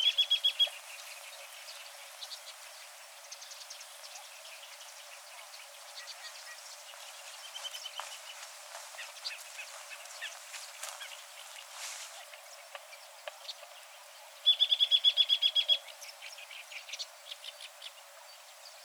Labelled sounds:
Reed Parrotbill (Calamornis heudei)